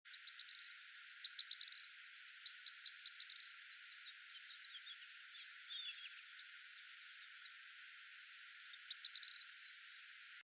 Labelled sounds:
Vermilion Flycatcher (Pyrocephalus obscurus)
- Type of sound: song
- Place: Bridle Creek, Bagdad, Yavapai County, Arizona, United States
- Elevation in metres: 1200
- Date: 2013-04-25 08:00
- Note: Desert Riparian